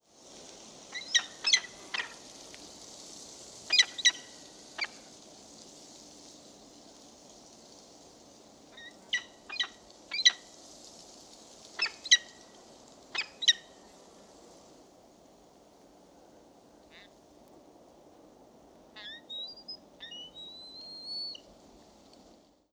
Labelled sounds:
Peregrine Falcon (Falco peregrinus)
- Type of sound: call
- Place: Lycksele Municipality, Västerbottens län, Sweden
- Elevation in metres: 220
- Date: 2019-08-22 06:00